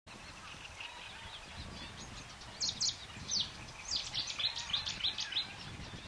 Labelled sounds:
Cetti's Warbler (Cettia cetti)
- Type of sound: song
- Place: dehesa de abajo, puebla del río, sevilla, andalucía, Spain
- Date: 2015-05-14